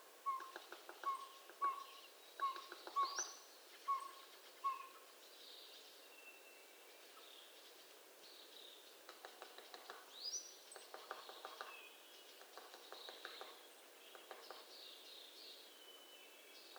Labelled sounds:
Mountain Pygmy Owl (Glaucidium gnoma)
- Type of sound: call